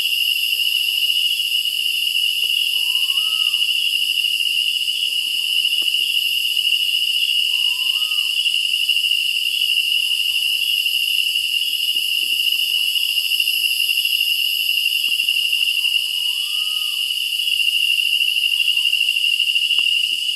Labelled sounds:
Akun Eagle-Owl (Bubo leucostictus)
- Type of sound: song